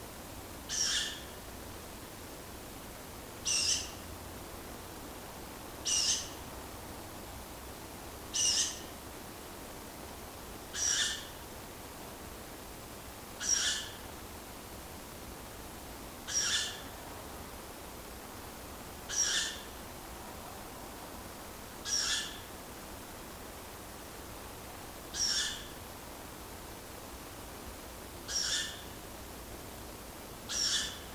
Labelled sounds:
Tawny Owl (Strix aluco)
- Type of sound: begging call